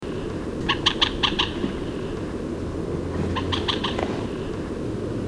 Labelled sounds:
Common Moorhen (Gallinula chloropus)
- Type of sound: flight call
- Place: Smalenbroek, Enschede, Overijssel, Netherlands
- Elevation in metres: 40
- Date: 2017-05-29 23:00
- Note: Parkland woodland of beech and oak, mixed with extensive grasslands